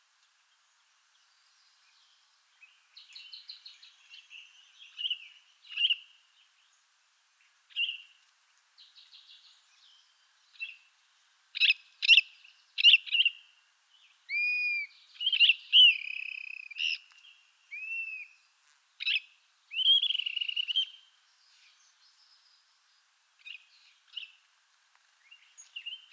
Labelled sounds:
Dusky-capped Flycatcher (Myiarchus tuberculifer)